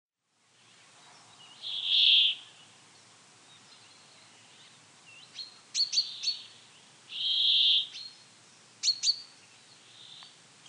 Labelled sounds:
Brambling (Fringilla montifringilla)
- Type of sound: song
- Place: Östervåla area, Uppland, Sweden
- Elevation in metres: 60
- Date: 2013-04-21 06:30